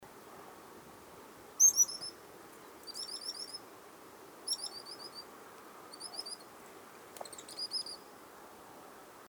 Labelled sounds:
Common Sandpiper (Actitis hypoleucos)
- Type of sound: call
- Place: Montargil, Ponte de Sor, Portalegre, Portugal
- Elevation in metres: 90
- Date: 2014-01-12 10:00